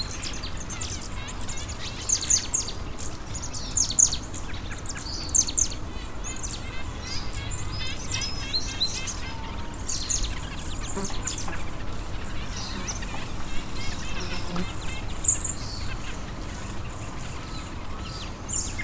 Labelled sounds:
Chestnut-backed Chickadee (Poecile rufescens)
- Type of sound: call